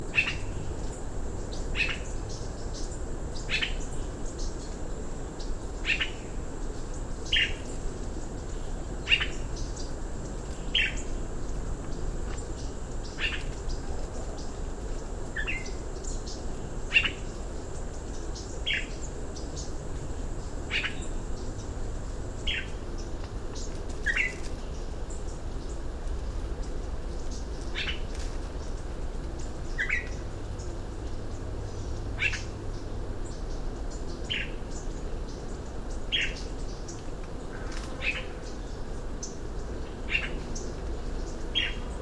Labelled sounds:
Blue Mockingbird (Melanotis caerulescens)
- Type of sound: song
- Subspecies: caerulescens
- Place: Mx, Distrito Federal, Lomas de Bezares, Calle Colina, Mexico
- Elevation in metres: 2400
- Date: 2015-11-01 09:00